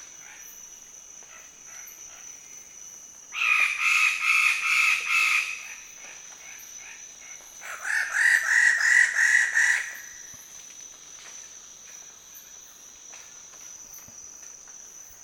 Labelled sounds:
Standardwing (Semioptera wallacii)
- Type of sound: song